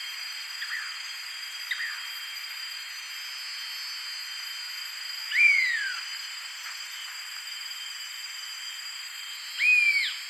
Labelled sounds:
Black-and-yellow Broadbill (Eurylaimus ochromalus)
- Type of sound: call, duet, song
- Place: Panti Bird Sanctuary, Johor, Malaysia
- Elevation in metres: 10
- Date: 2023-06-11 12:00